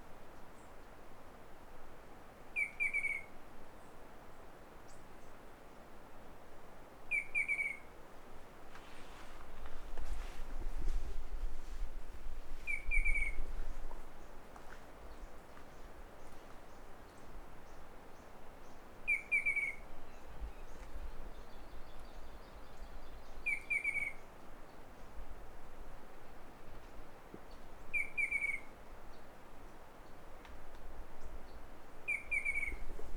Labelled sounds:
Equatorial Antpitta (Grallaria saturata)
- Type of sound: song